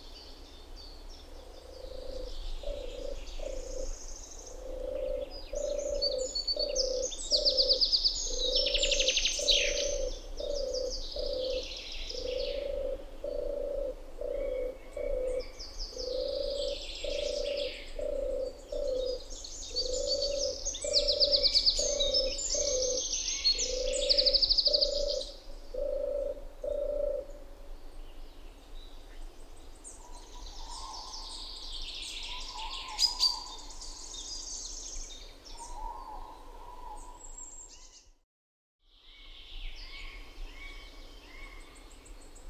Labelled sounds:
European Turtle Dove (Streptopelia turtur)
- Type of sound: song